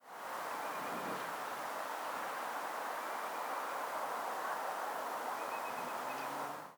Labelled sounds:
Eurasian Whimbrel (Numenius phaeopus)
- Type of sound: nocturnal flight call
- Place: Monument A Georges Brugmann (near Jette), Bruxelles, Belgium
- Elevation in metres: 40
- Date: 2021-08-23 23:50
- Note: Could this be a Whimbrel (Numenius phaeopus)? nocmig/NFC recording Editing: amplify +20 db, hi-pass <1kHz -6db